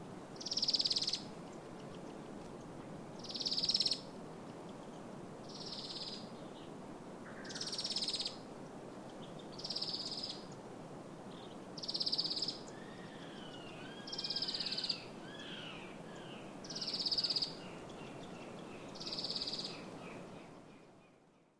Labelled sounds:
Thorn-tailed Rayadito (Aphrastura spinicauda)
- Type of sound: song
- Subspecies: fulva
- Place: Parque Nacional Chiloe, Chiloe, X Región, Chile
- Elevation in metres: 10
- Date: 2019-10-22 12:30
- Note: Small group foraging rather high in the forest